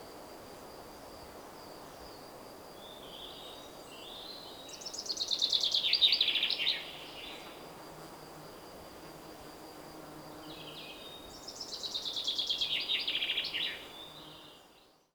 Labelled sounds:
Common Chaffinch (Fringilla coelebs)
- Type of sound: song